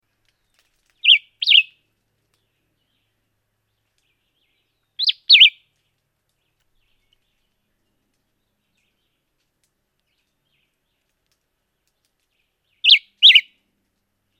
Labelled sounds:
Black-whiskered Vireo (Vireo altiloquus)
- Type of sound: song
- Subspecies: barbatulus
- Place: National Key Deer Refuge, No Name Key, Monroe Co., Florida, United States
- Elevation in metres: 3
- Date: 2012-05-17 09:10
- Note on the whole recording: natural vocalization from a bird singing in a dense hardwood hammock, near mangrove forest